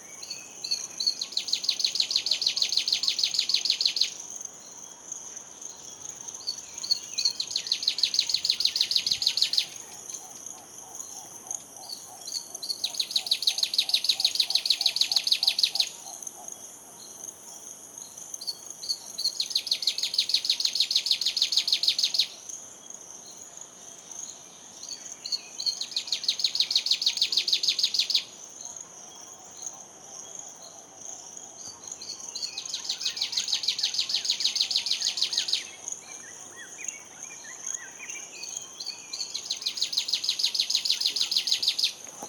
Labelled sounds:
Barratt's Warbler (Bradypterus barratti)
- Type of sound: song